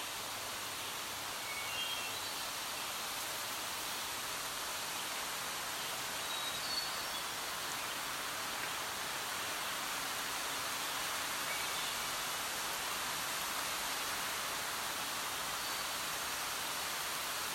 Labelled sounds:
Hermit Thrush (Catharus guttatus)
- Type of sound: song